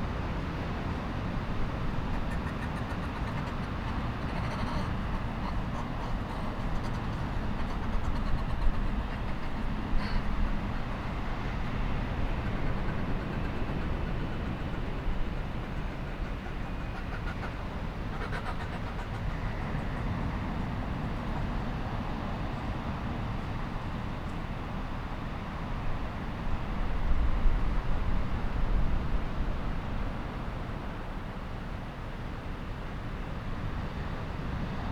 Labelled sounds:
Northern Fulmar (Fulmarus glacialis)
- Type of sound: call